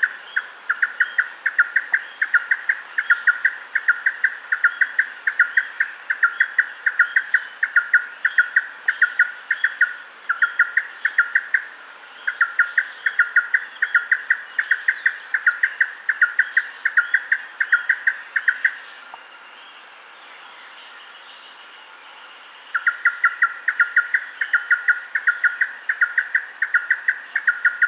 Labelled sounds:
Moustached Tinkerbird (Pogoniulus leucomystax)
- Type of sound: song